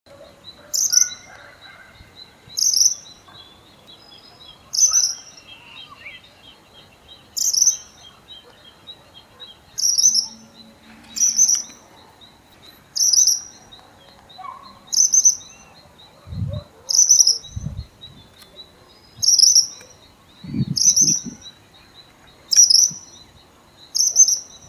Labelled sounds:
Tropical Kingbird (Tyrannus melancholicus)
- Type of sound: song
- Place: Reserva do Setor Sítio de Recreio Caraíbas-Goiânia, Goiás, Brazil
- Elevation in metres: 750
- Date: 2018-11-06 17:52